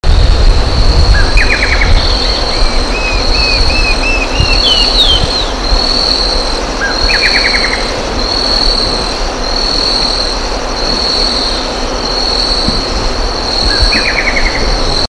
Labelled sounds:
Blackish Antbird (Cercomacroides nigrescens)
- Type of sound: song
- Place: el Dorado, Leimebamba, Amazonas, Peru
- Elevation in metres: 1750